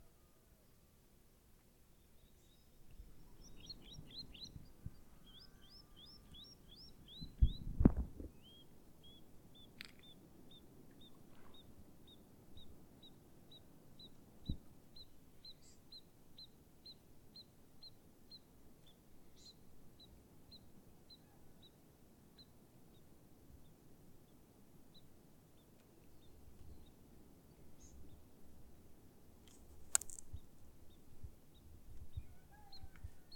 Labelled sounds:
Spotted Sandpiper (Actitis macularius)
- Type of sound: alarm call, call, song
- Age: adult
- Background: House Wren (Troglodytes aedon), Gallus gallus (domestic)
- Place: Bolivar (near Bolívar), Muisne, Esmeraldas, Ecuador
- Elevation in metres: 0
- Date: 2020-10-31 06:30
- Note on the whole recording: Recorded using a Huawei P20 Mate Lite + Rhode Video MicMe microphone + RecForge II App. Original recording rate: .wav at 48000 Hz